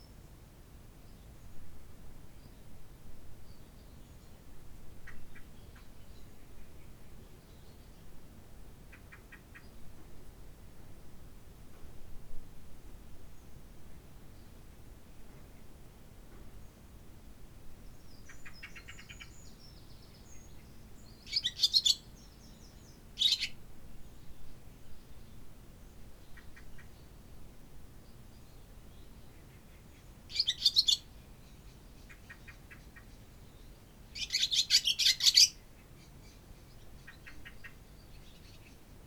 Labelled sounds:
Barn Swallow (Hirundo rustica)
- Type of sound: call